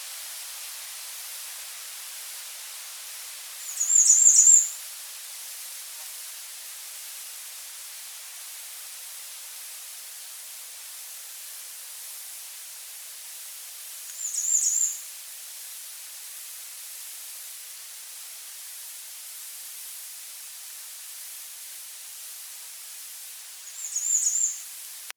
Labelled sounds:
Bay-breasted Warbler (Setophaga castanea)
- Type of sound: song